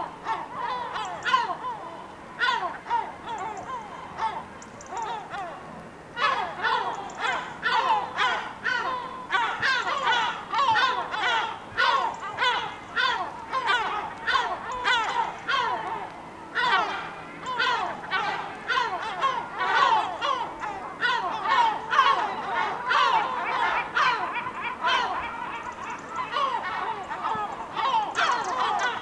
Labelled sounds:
Yellow-legged Gull (Larus michahellis)